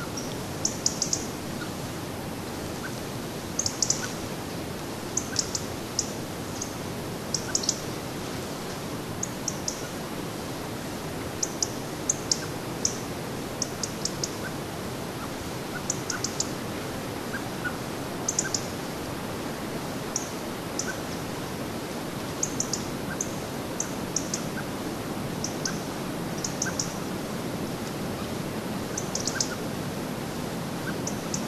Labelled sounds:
European Robin (Erithacus rubecula)
- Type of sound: call